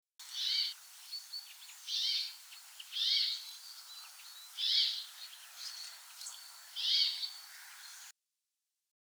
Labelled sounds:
Brambling (Fringilla montifringilla)
- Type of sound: call
- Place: Hagenheimer Wald Süd (near Hofstetten), Landsberg, Oberbayern, Bayern, Germany
- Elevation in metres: 700
- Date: 2018-10-18 07:22
- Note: amonst the Common Chaffinch came Bramblings into this forest with their characteristic calls